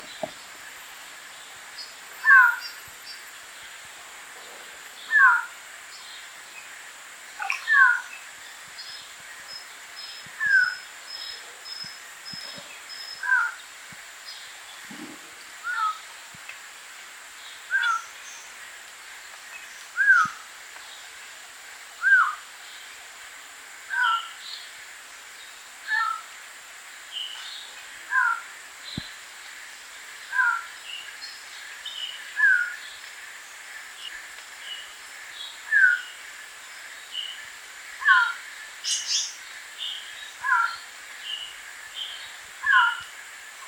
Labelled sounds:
Chestnut-breasted Malkoha (Phaenicophaeus curvirostris)
- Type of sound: call, song, subsong
- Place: Sri Pangnga National Park, Khura Buri District, Phang-nga, Thailand
- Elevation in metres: 280
- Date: 2020-03-21 08:00